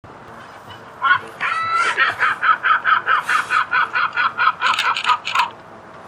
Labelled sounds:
Kelp Gull (Larus dominicanus)
- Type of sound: song
- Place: Florianopolis, Praia do campeche, Santa Catarina, Brazil
- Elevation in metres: 0
- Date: 2018-04-14 15:55